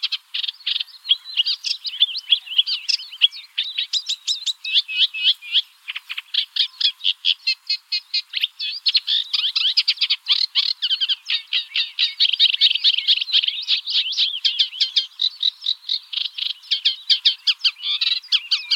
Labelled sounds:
Eurasian Reed Warbler (Acrocephalus scirpaceus)
- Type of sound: song